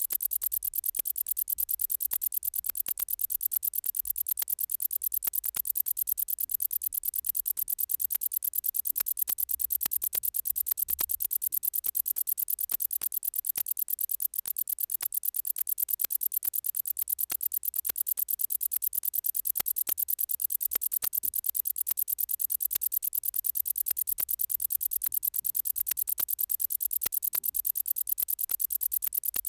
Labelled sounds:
Wartbiter (Decticus verrucivorus)
- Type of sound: calling song